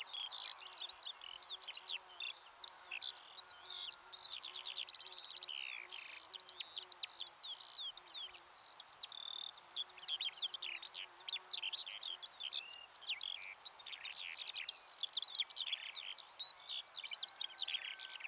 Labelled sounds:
Eurasian Skylark (Alauda arvensis)
- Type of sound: song